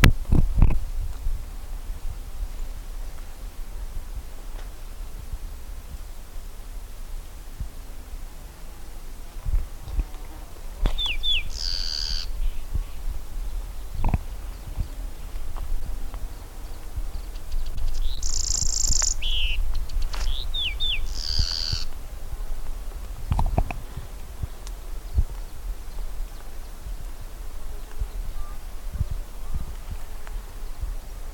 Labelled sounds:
Grass Wren (Cistothorus platensis)